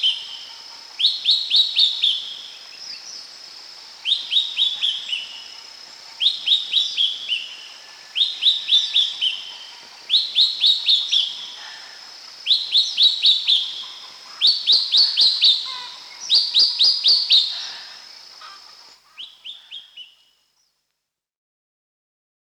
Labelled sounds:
Philippine Hawk-Cuckoo (Hierococcyx pectoralis)
- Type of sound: song